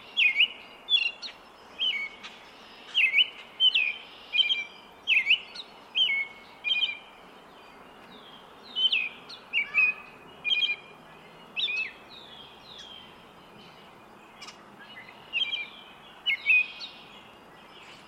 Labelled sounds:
American Robin (Turdus migratorius)
- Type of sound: song